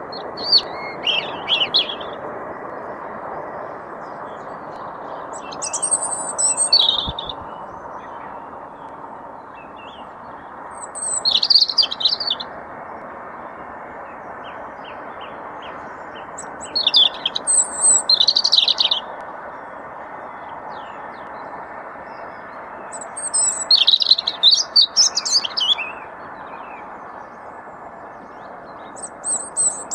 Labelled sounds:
European Robin (Erithacus rubecula)
- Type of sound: song